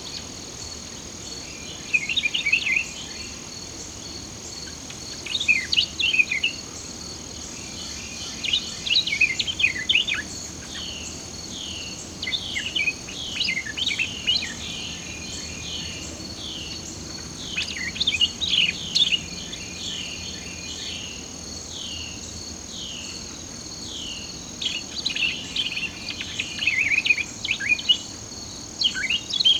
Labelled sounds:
Carolina Wren (Thryothorus ludovicianus)
- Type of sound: song